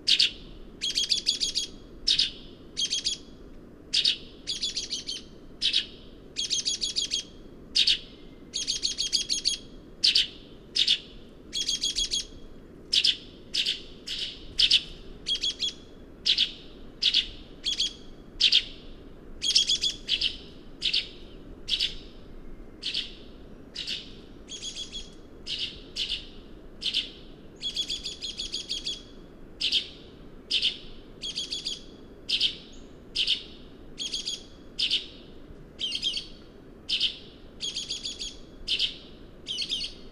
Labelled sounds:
Sultan Tit (Melanochlora sultanea)
- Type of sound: call?